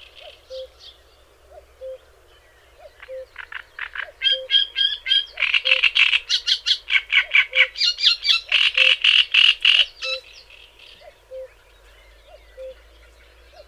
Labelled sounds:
Great Reed Warbler (Acrocephalus arundinaceus)
- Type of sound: song